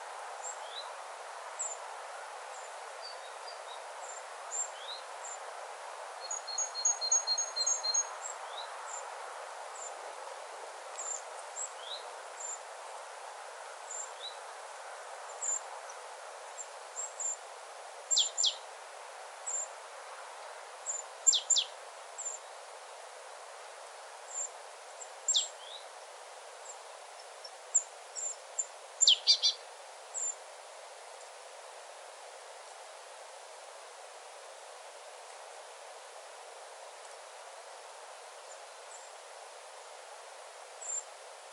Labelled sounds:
Great Tit (Parus major)